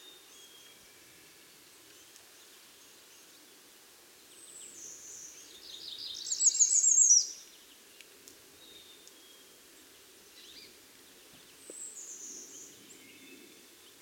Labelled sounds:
American Redstart (Setophaga ruticilla)
- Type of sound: song